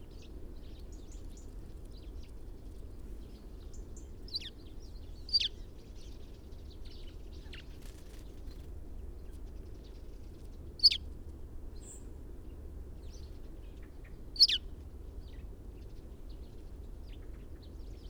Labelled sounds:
Eurasian Tree Sparrow (Passer montanus)